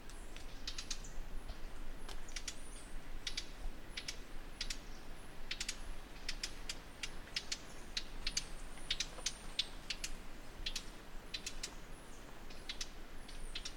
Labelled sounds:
Grey-breasted Wood Wren (Henicorhina leucophrys)
- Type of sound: call
- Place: Cabañas San Isidro, Cosanga, Quijos, Napo, Ecuador
- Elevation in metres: 2100
- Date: 2022-07-15 09:30